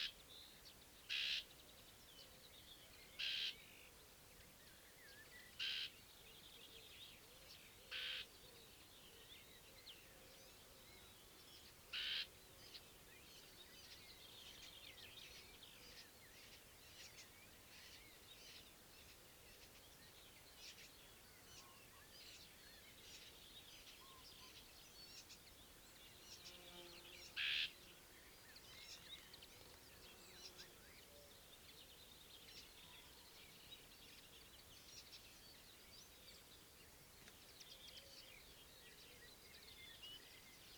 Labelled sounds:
Common Whitethroat (Curruca communis)
- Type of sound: call